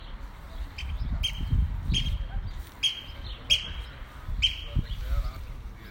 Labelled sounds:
Eurasian Oystercatcher (Haematopus ostralegus)
- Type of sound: call
- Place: Hasselt Handelsschool (near Hasselt), Limburg, Vlaanderen, Belgium
- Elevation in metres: 30
- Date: 2019-05-13 20:30